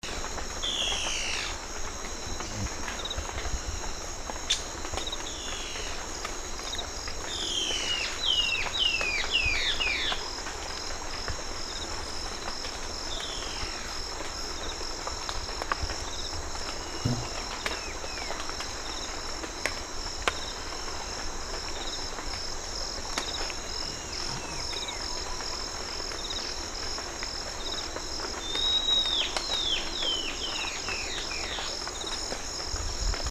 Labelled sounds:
Bare-eyed Antbird (Rhegmatorhina gymnops)
- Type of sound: call, song
- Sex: female, male
- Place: Itaituba, Para, Brazil
- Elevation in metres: 150
- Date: 2013-08-23 09:30